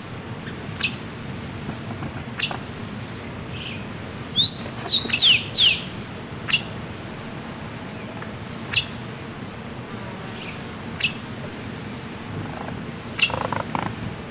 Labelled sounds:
Red Tanager (Piranga flava)
- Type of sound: call